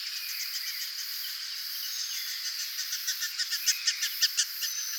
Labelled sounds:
Olive Sunbird (Cyanomitra olivacea)
- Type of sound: alarm call
- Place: Vikongwa camp and general area, Ndundulu, Udzungwa Mts, Tanzania
- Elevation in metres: 1385
- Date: 2018-11-02 08:44
- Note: Volume increase applied using Audacity. Flyby warning call